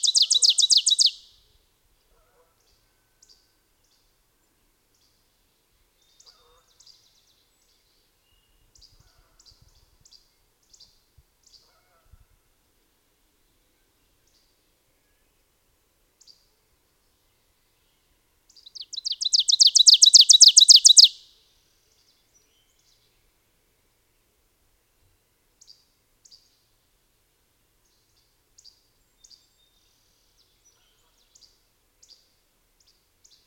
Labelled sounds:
Ovenbird (Seiurus aurocapilla)
- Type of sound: song